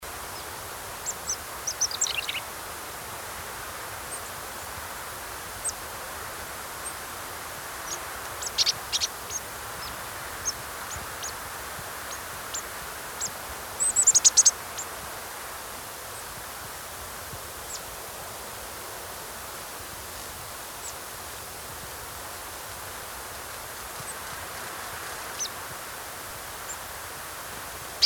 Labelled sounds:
Mountain Chickadee (Poecile gambeli)
- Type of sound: call, calls
- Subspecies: gambeli
- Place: Wyoming: Yellowstone NP: Blacktail Plateau Drive, United States
- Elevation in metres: 2300
- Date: 2018-08-24 13:44